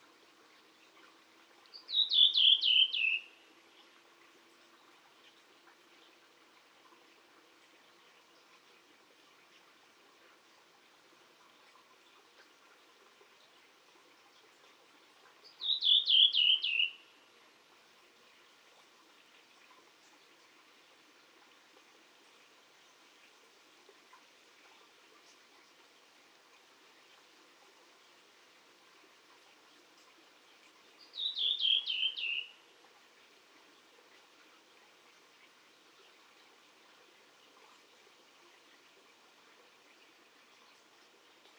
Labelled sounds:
Redwing (Turdus iliacus)
- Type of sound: song